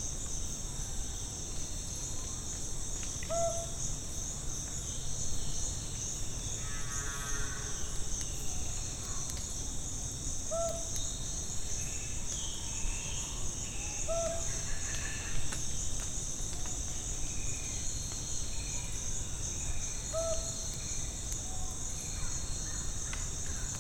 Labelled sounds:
Pemba Scops Owl (Otus pembaensis)
- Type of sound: call